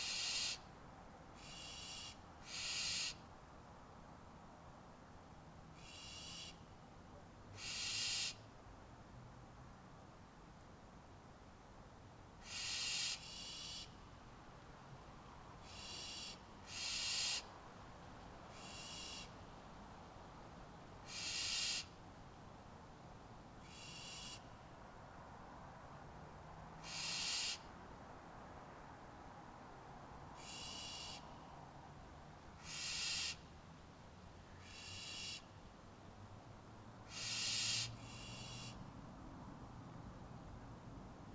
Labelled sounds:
Western Barn Owl (Tyto alba)